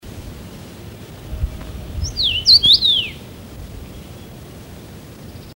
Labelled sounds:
Common Rosefinch (Carpodacus erythrinus)
- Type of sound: song
- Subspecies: erythrinus
- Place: Hallands Väderö, Sweden
- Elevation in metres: 10
- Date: 2009-05-30 09:00